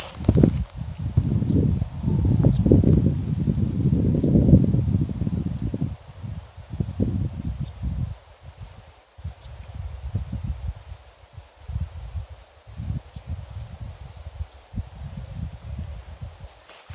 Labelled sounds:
Meadow Pipit (Anthus pratensis)
- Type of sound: call
- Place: Kiruna Municipality, Norrbottens län, Sweden
- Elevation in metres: 900
- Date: 2018-07-10 10:30
- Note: I had forgot my ZOOM H5 Handy recorder in my car so recorded with my LG Phone I think this is a call At 900m above sealevel. On Nuolja in Abisko National Park. Maybe 200meter from the cableway station. I could hear the bird and I made the recording that I was playing trying to get the bird closer for a picture which I failed with